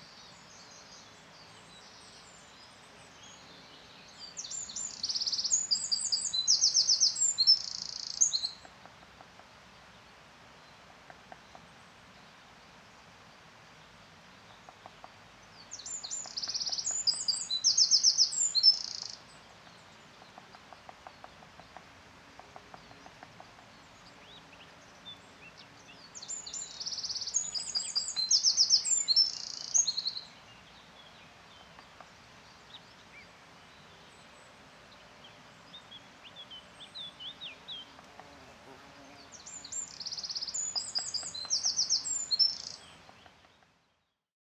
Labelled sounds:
Eurasian Wren (Troglodytes troglodytes)
- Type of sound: song